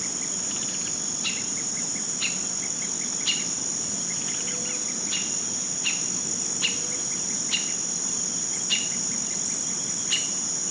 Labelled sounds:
Pale-legged Hornero (Furnarius leucopus)